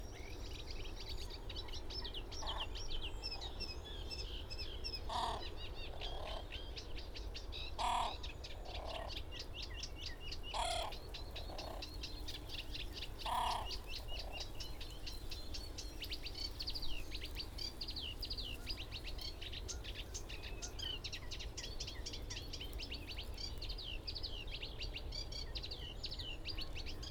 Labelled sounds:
Great Crested Grebe (Podiceps cristatus)
- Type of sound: call
- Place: Great Britain, Somerset, England, United Kingdom
- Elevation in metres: 0
- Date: 2019-04-26 13:49